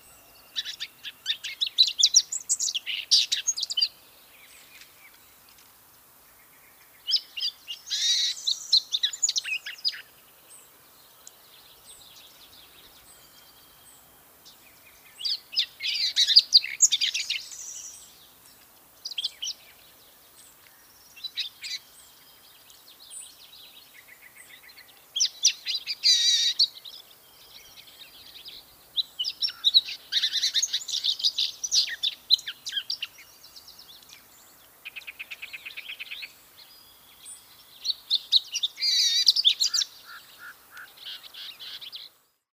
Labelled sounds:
Song Sparrow (Melospiza melodia)
- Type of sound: song